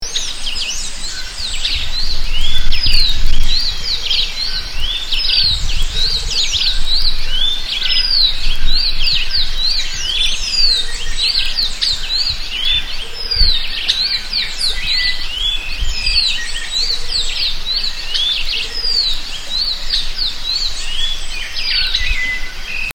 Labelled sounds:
Azure-shouldered Tanager (Thraupis cyanoptera)
- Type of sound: song
- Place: Sitio Veravinha, Juquitiba, São Paulo, Brazil
- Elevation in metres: 575
- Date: 2009-12-01 07:20